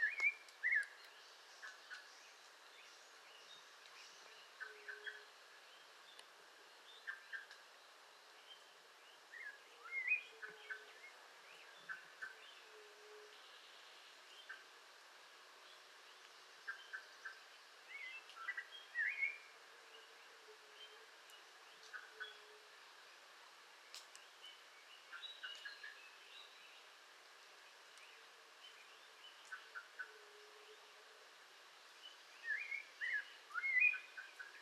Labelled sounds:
Rufous-backed Thrush (Turdus rufopalliatus)